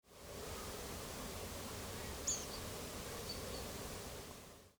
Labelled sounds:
Tree Pipit (Anthus trivialis)
- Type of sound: flight call
- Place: Harden Quarries, Penistone, South Yorkshire, England, United Kingdom
- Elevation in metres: 400
- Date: 2021-08-20 08:17